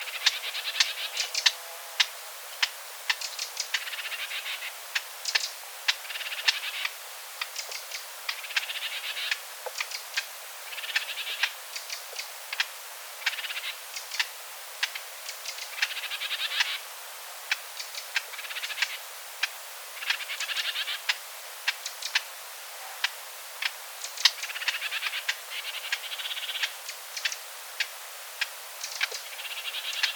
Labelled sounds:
Eastern Olivaceous Warbler (Iduna pallida)
- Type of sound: call
- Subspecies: elaeica
- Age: juvenile
- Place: Machairas Forest near Vavatsinia, Nicosia, Cyprus
- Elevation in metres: 750
- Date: 2016-07-26 20:00
- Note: typical hard "tek"-calls given regularly while feeding, all other calls of background species